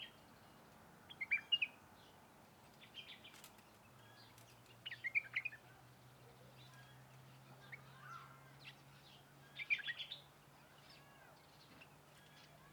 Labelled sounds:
White-eared Bulbul (Pycnonotus leucotis)
- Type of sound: call
- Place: Madinatal Umran, Al Ahsa, Eastern Province, Saudi Arabia
- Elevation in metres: 130
- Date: 2021-10-01 09:00